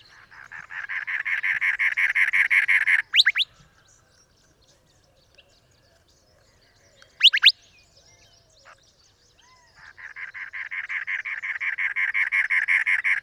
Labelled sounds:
Curve-billed Thrasher (Toxostoma curvirostre)